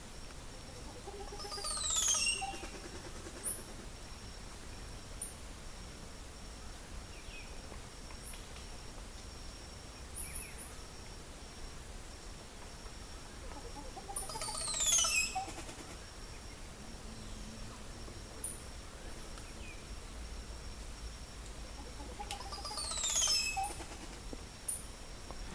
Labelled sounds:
Crested Oropendola (Psarocolius decumanus)
- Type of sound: song
- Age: adult
- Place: Porto Franco, Maranhão Ecopousada Brasil, Brazil
- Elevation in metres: 280
- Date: 2023-07-13 8:30
- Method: in the hand